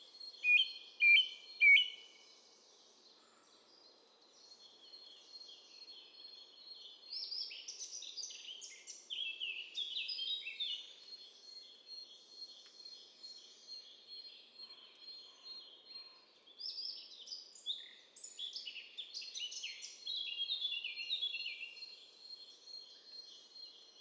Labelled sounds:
Song Thrush (Turdus philomelos)
- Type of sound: shy song, song
- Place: Davron, Yvelines, Île-de-France, France
- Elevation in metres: 110
- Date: 2020-04-26 07:00